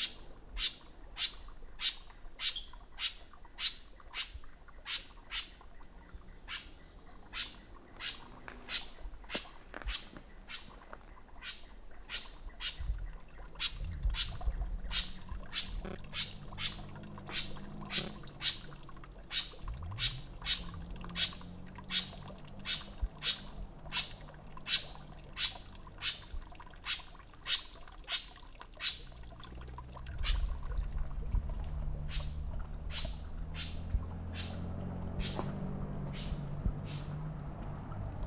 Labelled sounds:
Rufous Wren (Cinnycerthia unirufa)
- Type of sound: call